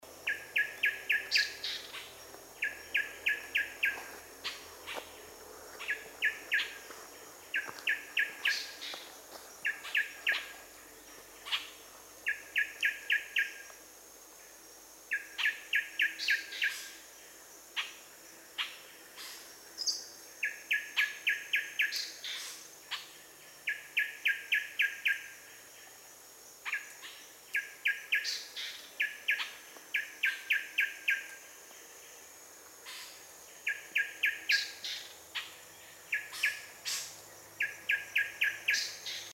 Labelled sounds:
Pin-striped Tit-Babbler (Mixornis gularis)
- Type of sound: song
- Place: Khao Yai National Park, Nakhon Ratchasima, Thailand
- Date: 2012-12-08 16:18
- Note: Bird in understorey along Radar Road. Recorded with internal microphone of Edirol R09-HR